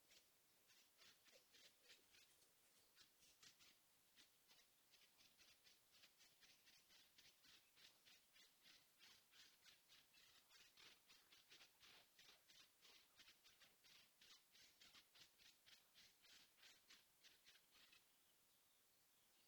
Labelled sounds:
Eurasian Reed Warbler (Acrocephalus scirpaceus)
- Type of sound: song